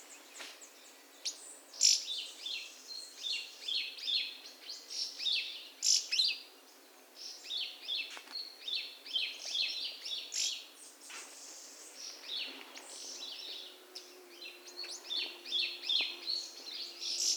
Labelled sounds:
Yellow-green Grosbeak (Caryothraustes canadensis)
- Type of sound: song